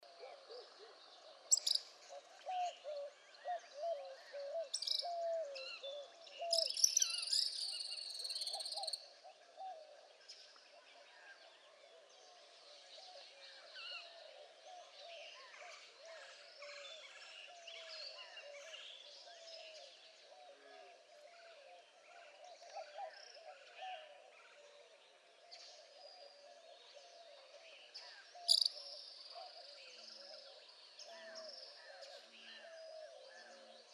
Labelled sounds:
Tropical Kingbird (Tyrannus melancholicus)
- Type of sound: call
- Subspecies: satrapa
- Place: Los Hornos, Cajeme, Sonora, Mexico
- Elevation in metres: 40
- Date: 2018-07-18 06:19
- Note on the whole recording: pair perched near each other on an emergent snag, 15 m up in a cottonwood tree; most often calling when one returns from a sally, but at other times as well; intervals shortened at 2:35 and 2:41